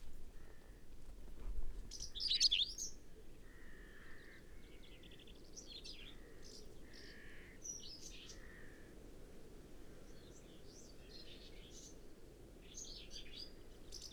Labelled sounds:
Common Whitethroat (Curruca communis)
- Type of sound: song
- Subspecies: communis
- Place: Ryedale District (near West Heslerton), North Yorkshire, England, United Kingdom
- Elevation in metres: 170
- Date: 2023-06-05 06:11